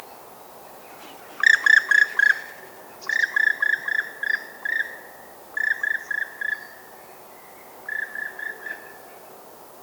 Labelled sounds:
Black Woodpecker (Dryocopus martius)
- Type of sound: flight call
- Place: Amersfoort, Amersfoort, Utrecht, Netherlands
- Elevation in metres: 30
- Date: 2022-07-02 05:55
- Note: on nocmig recording